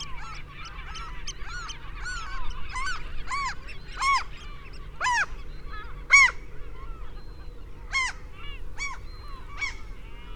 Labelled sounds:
Eurasian Oystercatcher (Haematopus ostralegus)